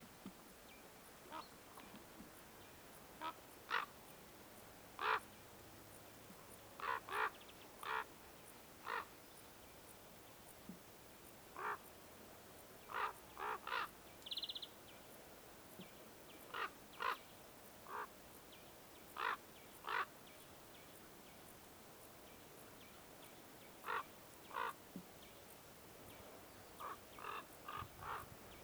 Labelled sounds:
Northern Raven (Corvus corax)
- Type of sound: flight call
- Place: Gmina Góra (near Radosław), Góra County, Lower Silesian Voivodeship, Poland
- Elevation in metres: 80
- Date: 2023-09-04 13:10
- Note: Farmland and meadows adjacent ot the coniferous forest. 3 birds in flight. No edit